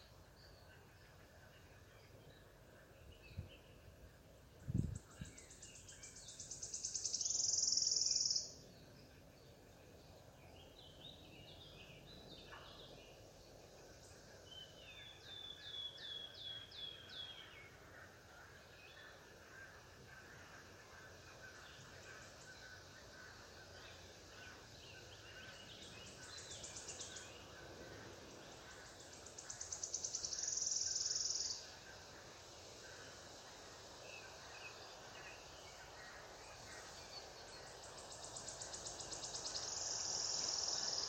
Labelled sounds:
Wood Warbler (Phylloscopus sibilatrix)
- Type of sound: song